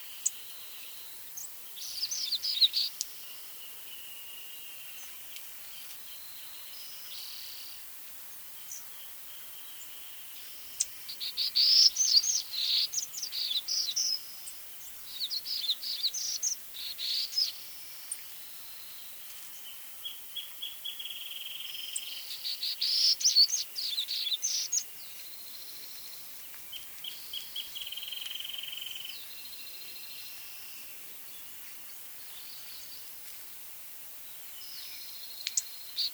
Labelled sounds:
Townsend's Warbler (Setophaga townsendi)